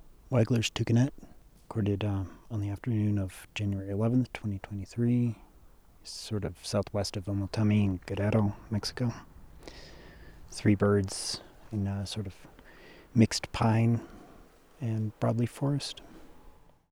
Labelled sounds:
Wagler's Toucanet (Aulacorhynchus wagleri)
- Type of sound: call